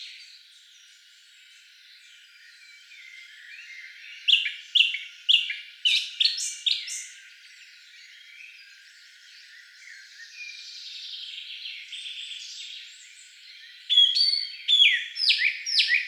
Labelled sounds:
Song Thrush (Turdus philomelos)
- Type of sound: song